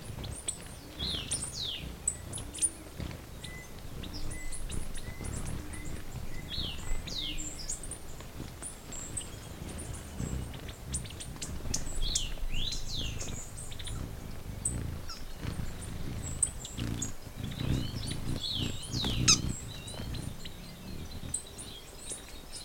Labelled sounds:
Buff-winged Starfrontlet (Coeligena lutetiae)
- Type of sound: song
- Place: La Cristalina, Aranzazu, Caldas, Colombia
- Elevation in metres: 3100
- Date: 2002-02-23